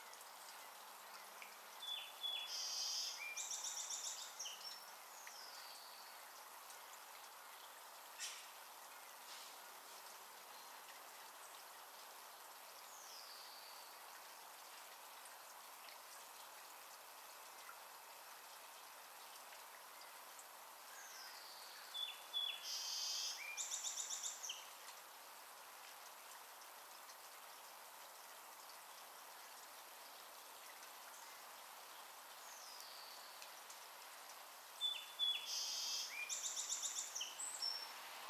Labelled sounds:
Song Sparrow (Melospiza melodia)
- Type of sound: song
- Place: Portland, Multnomah County, Oregon, United States
- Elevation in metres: 120
- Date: 2017-06-17 15:55
- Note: Our resident Song Sparrow giving a typical song on territory. Residential neighborhood in Southwest Portland, Oregon